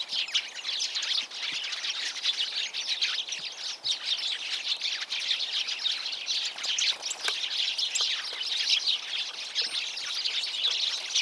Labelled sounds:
Eurasian Tree Sparrow (Passer montanus)
- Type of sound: call